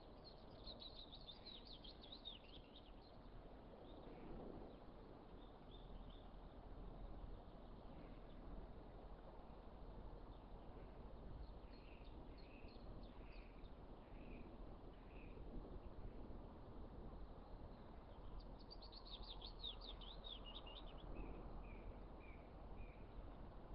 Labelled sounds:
Willow Warbler (Phylloscopus trochilus)
- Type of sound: song